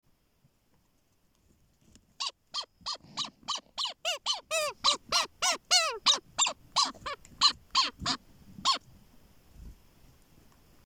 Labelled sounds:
Galapagos Petrel (Pterodroma phaeopygia)
- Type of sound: call, song, call or song
- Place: Galápagos: San Cristóbal: Reserva Jocotoco Galápagos, Ecuador
- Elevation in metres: 367
- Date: 2021-03-23 09:36